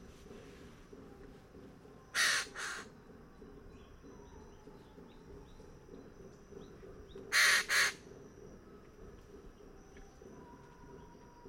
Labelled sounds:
Magnificent Bird-of-paradise (Diphyllodes magnificus)
- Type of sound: call